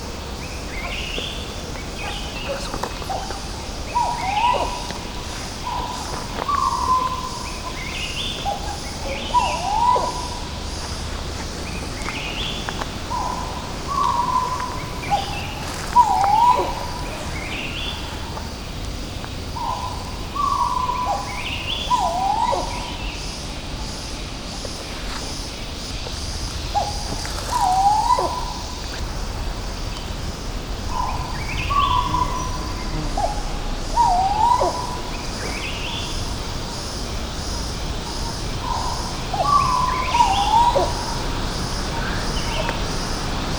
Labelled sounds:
Coral-billed Ground Cuckoo (Carpococcyx renauldi)
- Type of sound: call, song
- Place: Khao Yai National Park, near km 33, Thailand
- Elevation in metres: 800
- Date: 2019-03-06 10:07
- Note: Duet of two males, each one on each side of the road, me inbetween